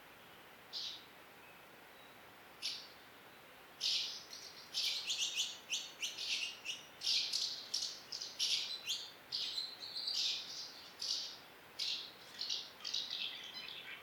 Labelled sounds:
Common House Martin (Delichon urbicum)